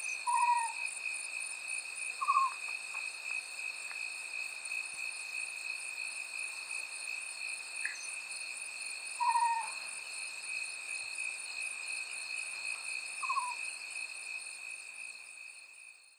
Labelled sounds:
African Scops Owl (Otus senegalensis)
- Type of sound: song